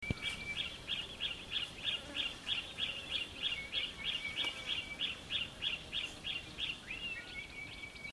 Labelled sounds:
Yellow-breasted Apalis (Apalis flavida)
- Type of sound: song
- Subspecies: neglecta
- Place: Chongwe/Zambezi confluence, Lower Zambezi National Park, Zambia
- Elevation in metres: 368
- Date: 2011-12-30